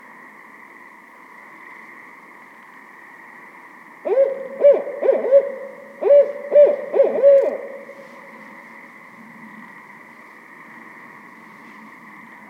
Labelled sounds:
Barred Owl (Strix varia)
- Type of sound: call
- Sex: male
- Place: Kennebec Road, Hampden, Penobscot County, Maine, United States
- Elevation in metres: 60
- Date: 2019-07-01 22:07
- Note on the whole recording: Recorded at the edge of a patch of woods at a range of roughly 30 meters. Equipment: Sony PCM-M10 and a Sennheiser ME67. Edits: trimmed